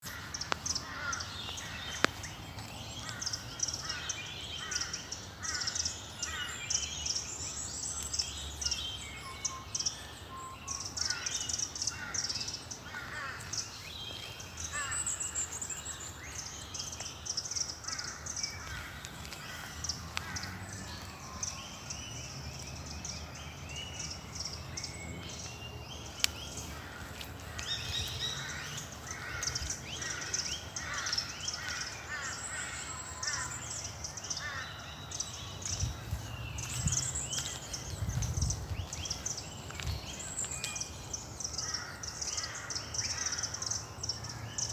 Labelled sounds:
Variegated Fairywren (Malurus lamberti)
- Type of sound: song
- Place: Beams Road Park (near Zillmere), Brisbane City, Queensland, Australia
- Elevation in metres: 10
- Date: 2022-08-28 06:16